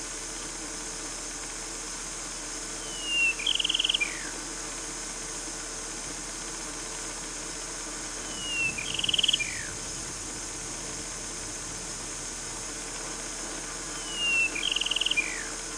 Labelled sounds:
African Rock Pipit (Anthus crenatus)
- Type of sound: song